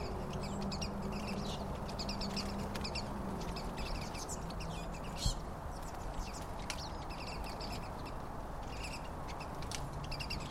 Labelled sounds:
Pine Siskin (Spinus pinus)